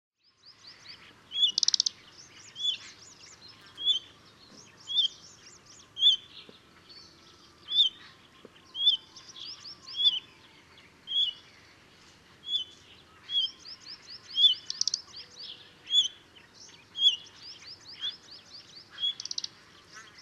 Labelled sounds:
Red-breasted Flycatcher (Ficedula parva)
- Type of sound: call
- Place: Keoladeo National Park, Bharatpur, Rajasthan, India
- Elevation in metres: 170
- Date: 2019-02-19 10:15